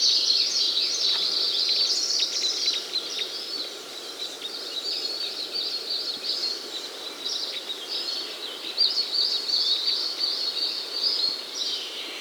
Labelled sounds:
Red Crossbill (Loxia curvirostra)
- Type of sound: flight call
- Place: Road to Teplie Ozera, Irkutsk Oblast, Russian Federation
- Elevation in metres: 480
- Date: 2019-06-20 05:00